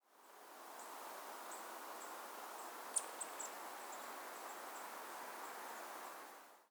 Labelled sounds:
Eurasian Nuthatch (Sitta europaea)
- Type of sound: call
- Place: Rheindelta - Rheinholz, Gaißau, Vorarlberg, Austria
- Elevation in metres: 420
- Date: 2022-01-17 13:30